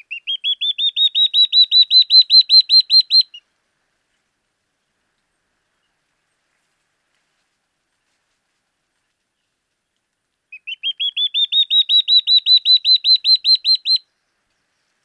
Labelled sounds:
Crescent-faced Antpitta (Grallaricula lineifrons)
- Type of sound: song